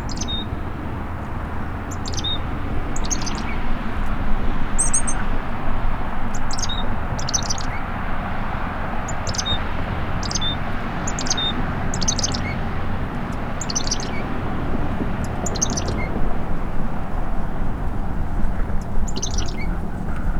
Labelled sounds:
Black-capped Chickadee (Poecile atricapillus)